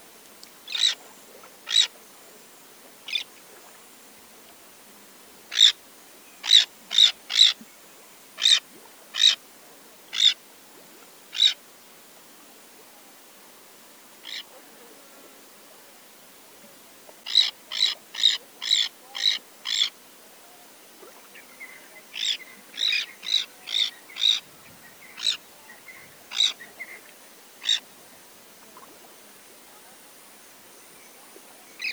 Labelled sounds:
White-winged Tern (Chlidonias leucopterus)
- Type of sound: call